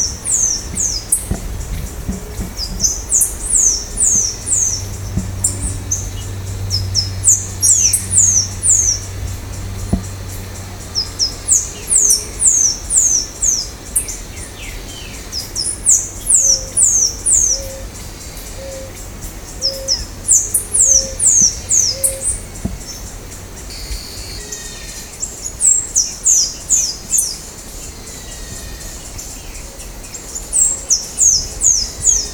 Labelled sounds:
Saffron-billed Sparrow (Arremon flavirostris)